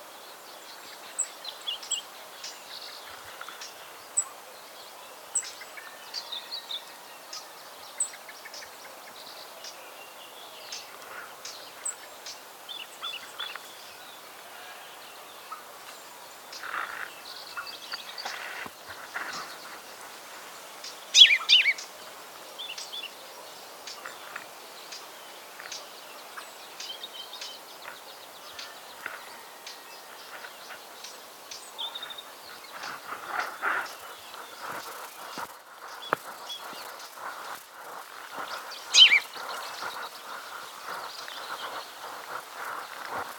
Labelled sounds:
Common Chaffinch (Fringilla coelebs)
- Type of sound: call